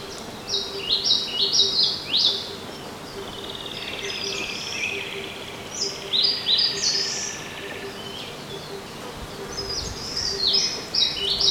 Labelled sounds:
Eastern Crowned Warbler (Phylloscopus coronatus)
- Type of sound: song